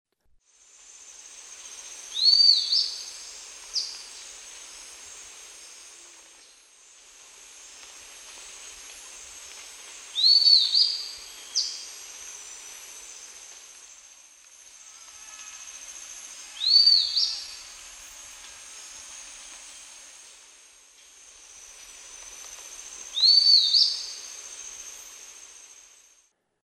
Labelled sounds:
Double-toothed Kite (Harpagus bidentatus)
- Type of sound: calls
- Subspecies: fasciatus
- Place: Esmeraldas: San Miguel, Río Cayapas, Ecuador
- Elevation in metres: 70
- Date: 1996-06-17
- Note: Moore et al. 2013: Bird Sounds of Ecuador DVD Perched. Intervals shortened